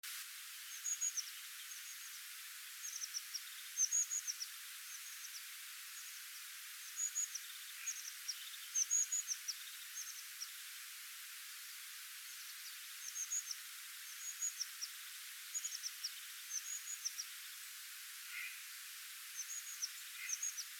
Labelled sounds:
European Crested Tit (Lophophanes cristatus)
- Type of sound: song
- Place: Siebentischwald, Augsburg, Bavarian Swabia, Bavaria -rewe.tassi 1, Germany
- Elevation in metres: 500
- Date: 2017-03-11 07:30